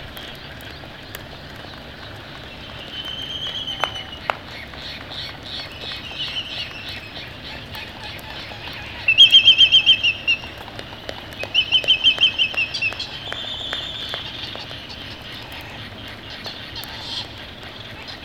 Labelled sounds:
Laysan Albatross (Phoebastria immutabilis)